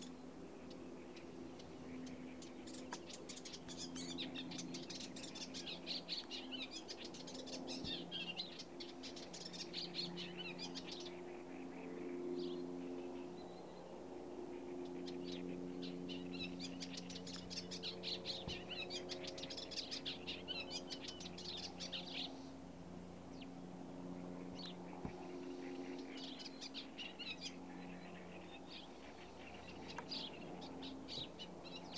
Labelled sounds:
Eastern Olivaceous Warbler (Iduna pallida)
- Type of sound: song